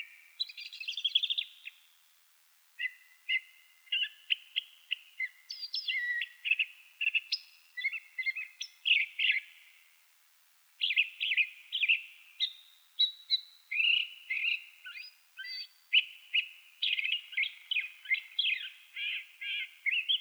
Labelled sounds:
Crissal Thrasher (Toxostoma crissale)
- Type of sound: song